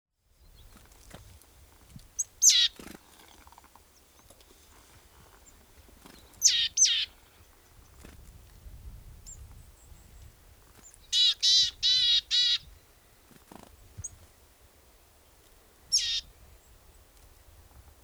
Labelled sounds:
Willow Tit (Poecile montanus)
- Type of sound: call
- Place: Løten kommune, Hedmark, Norway
- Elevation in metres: 800
- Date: 2017-09-15 13:45